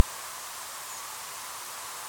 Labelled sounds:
European Pied Flycatcher (Ficedula hypoleuca)
- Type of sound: flight call
- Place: Maarn, Utrechtse Heuvelrug, Utrecht, Netherlands
- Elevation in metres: 10
- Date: 2018-04-14 03:30